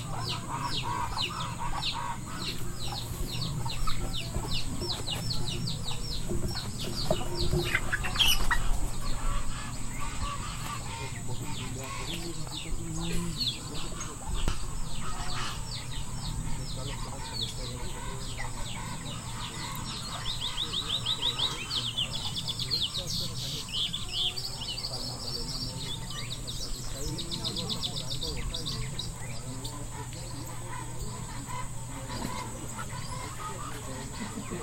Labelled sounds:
Grey Seedeater (Sporophila intermedia)
- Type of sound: song